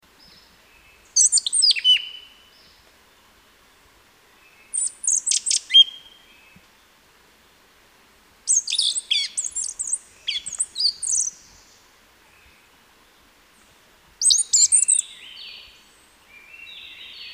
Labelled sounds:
Pale-eyed Thrush (Turdus leucops)
- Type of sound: song
- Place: El 18, Valle del Cauca, Colombia
- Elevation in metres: 1800
- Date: 2010-06-22 11:00